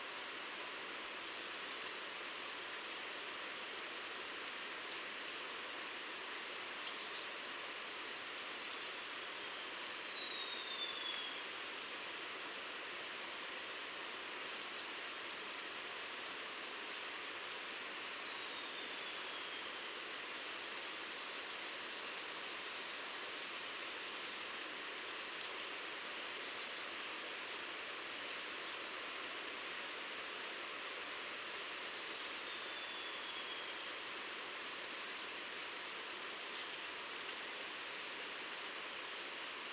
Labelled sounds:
Temminck's Seedeater (Sporophila falcirostris)